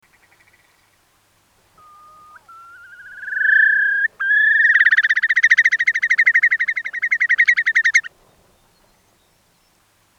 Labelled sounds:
Eurasian Whimbrel (Numenius phaeopus)
- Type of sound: song
- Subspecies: hudsonicus
- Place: Derby Creek, Council Road, Nome Census Area, Alaska, United States
- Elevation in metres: 10
- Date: 2013-05-25 09:00